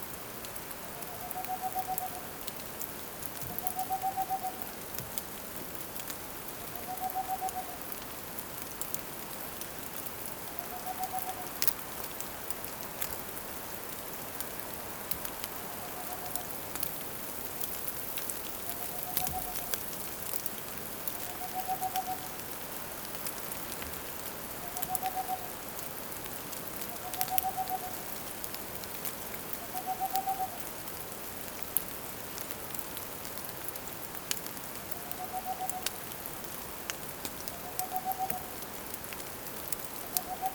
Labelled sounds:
Boreal Owl (Aegolius funereus)
- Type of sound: song
- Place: Nanchez, Jura, Bourgogne-Franche-Comté, France
- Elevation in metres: 1000
- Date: 2021-03-26 23:00